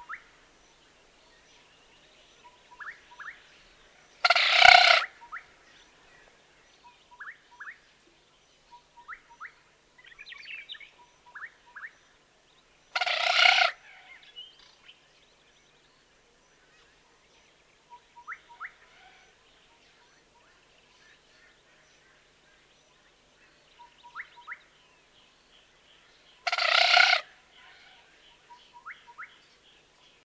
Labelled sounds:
African Broadbill (Smithornis capensis)
- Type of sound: song